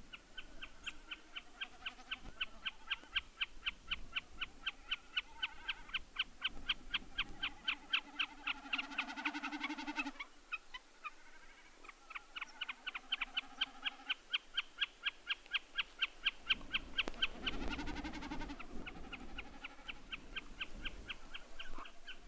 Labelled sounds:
Common Snipe (Gallinago gallinago)